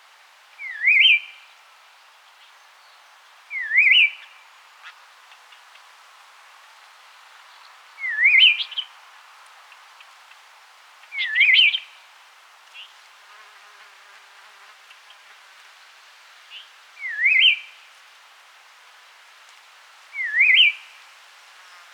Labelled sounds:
Chestnut-crowned Laughingthrush (Trochalopteron erythrocephalum)
- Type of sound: song